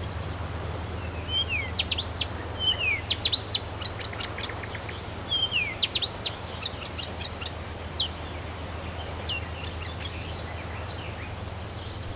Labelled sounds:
Blyth's Reed Warbler (Acrocephalus dumetorum)
- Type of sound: song